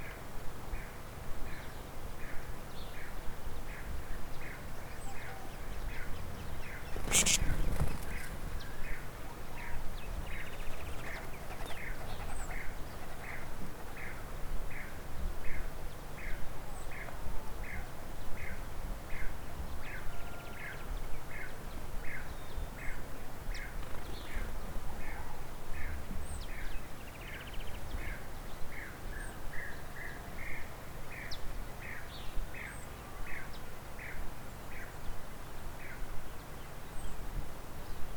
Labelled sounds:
Tawny-breasted Tinamou (Nothocercus julius)
- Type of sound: song